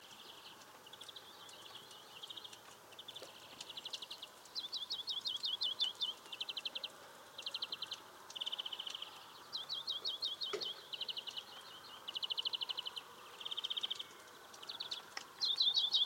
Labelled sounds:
European Greenfinch (Chloris chloris)
- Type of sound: song
- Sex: male
- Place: Straumsbukta SNI, Norway
- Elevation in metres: 10
- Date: 2018-04-04 17:00
- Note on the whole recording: Zoom F4 Telinga Pro-x PIP. -2C and snow on ground